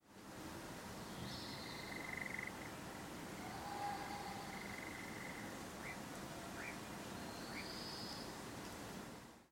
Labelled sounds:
European Nightjar (Caprimulgus europaeus)
- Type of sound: flight call, nocturnal flight call
- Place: Fontvieille, Bouches-du-Rhône, Provence-Alpes-Côte d'Azur, France
- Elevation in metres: 20
- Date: 2020-05-16 04:30